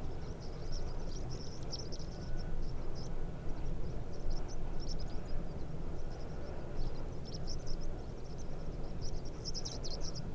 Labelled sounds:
Grey-crowned Rosy Finch (Leucosticte tephrocotis)